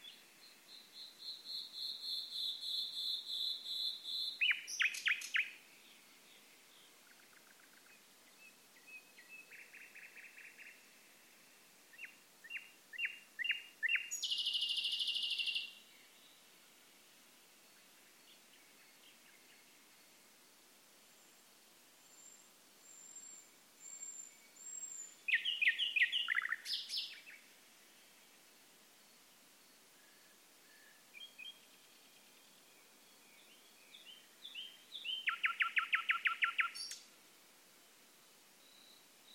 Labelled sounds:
Common Nightingale (Luscinia megarhynchos)
- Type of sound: song